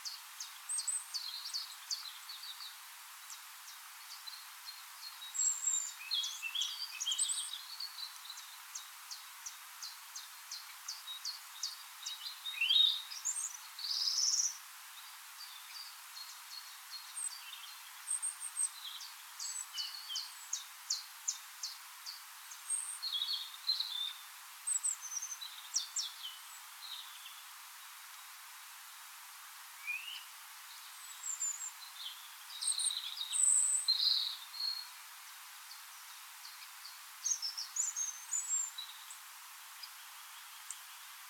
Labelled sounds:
European Robin (Erithacus rubecula)
- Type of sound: song